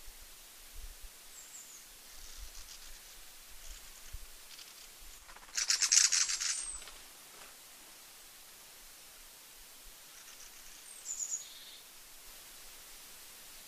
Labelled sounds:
Mistle Thrush (Turdus viscivorus)